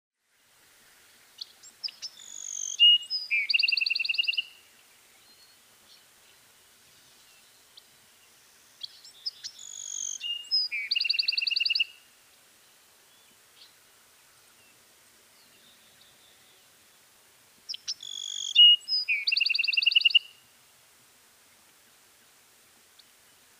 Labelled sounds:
Bewick's Wren (Thryomanes bewickii)
- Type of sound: song
- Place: Little Firehole Road, Flaming Gorge NRA, Wyoming, United States
- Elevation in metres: 2100
- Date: 2013-05-17 09:57